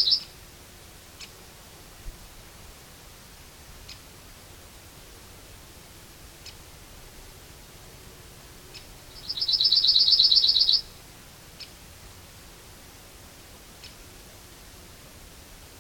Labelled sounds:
Cirl Bunting (Emberiza cirlus)
- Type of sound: song